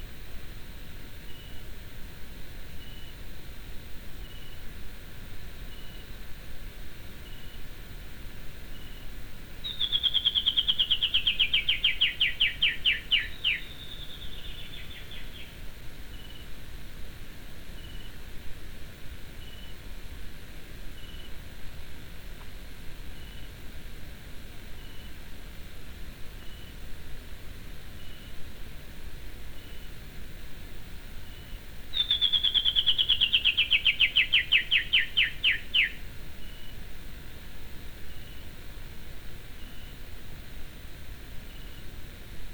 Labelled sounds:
White-bellied Antbird (Myrmeciza longipes)
- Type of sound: song